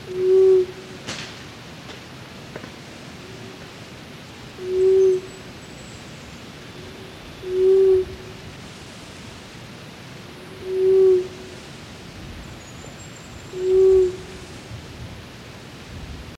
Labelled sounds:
White-throated Quail-Dove (Zentrygon frenata)
- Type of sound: song